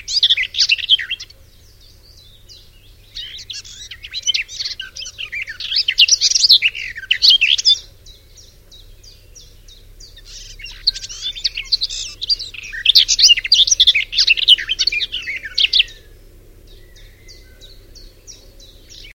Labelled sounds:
Garden Warbler (Sylvia borin)
- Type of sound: song